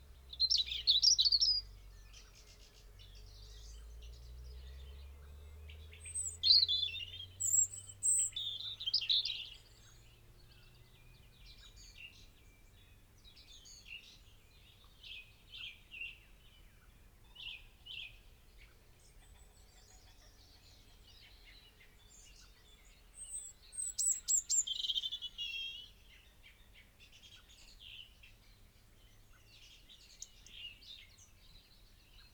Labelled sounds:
European Robin (Erithacus rubecula)
- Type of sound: song